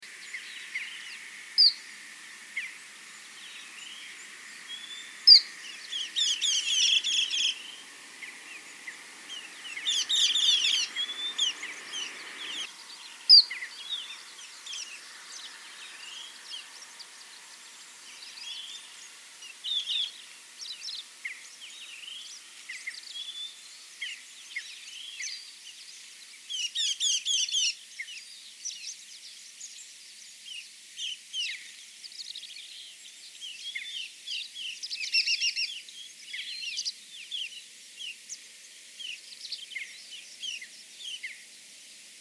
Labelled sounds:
Grey-capped Social Weaver (Pseudonigrita arnaudi)
- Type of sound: call, song
- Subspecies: arnaudi
- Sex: male
- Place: Road past Engikaret, Monduli, Arusha Region, Tanzania
- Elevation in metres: 1400
- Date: 2017-11-12 08:19